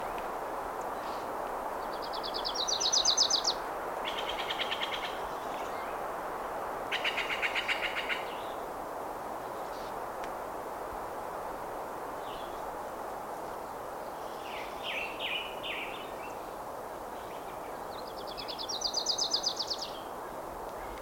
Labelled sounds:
Grace's Warbler (Setophaga graciae)
- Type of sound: song
- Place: Barfoot Park, Cochise County, Arizona, United States
- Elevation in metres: 2500
- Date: 2016-05-21 10:00